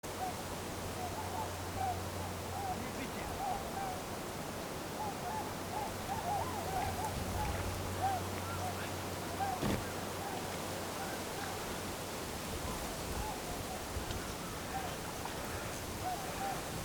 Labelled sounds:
Whooper Swan (Cygnus cygnus)
- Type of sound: flight call
- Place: Kharabalinskiy rayon, Astrakhanskaya oblast', Russian Federation
- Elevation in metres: -20
- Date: 2016-10-15 08:00